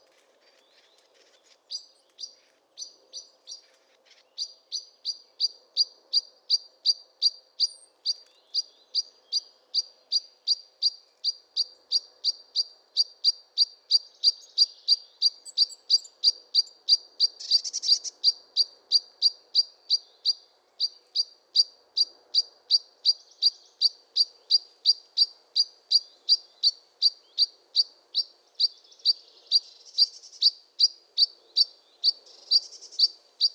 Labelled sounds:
European Pied Flycatcher (Ficedula hypoleuca)